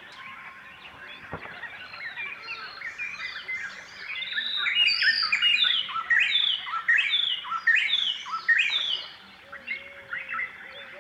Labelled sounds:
White-browed Robin-Chat (Cossypha heuglini)
- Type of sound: song